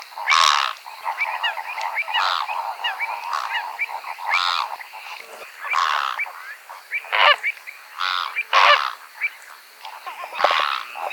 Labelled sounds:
Greater Flamingo (Phoenicopterus roseus)
- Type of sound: call
- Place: Lansargues, Hérault, Occitanie, France
- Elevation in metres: 0
- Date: 2017-05-17 21:30